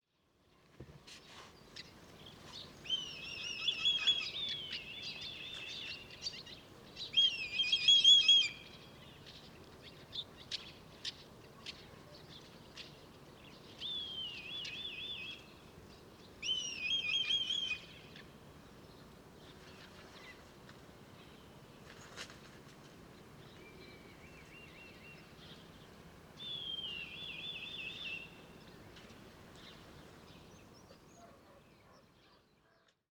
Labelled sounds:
Red Kite (Milvus milvus)
- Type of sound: call, flight call
- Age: adult
- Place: La Moraña (near Tornadizos de Arévalo), Ávila, Castilla y León, Spain
- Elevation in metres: 850
- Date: 2022-12-06 13:30
- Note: Group of birds flying over a little carrion. Some were perched on pine trees and others on the ground eating